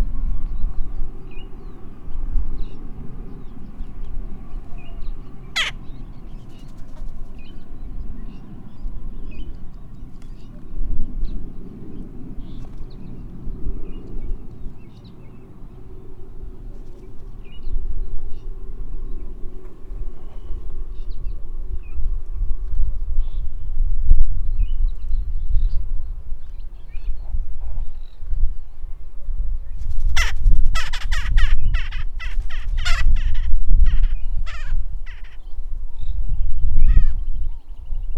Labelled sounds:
Stresemann's Bushcrow (Zavattariornis stresemanni)
- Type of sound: call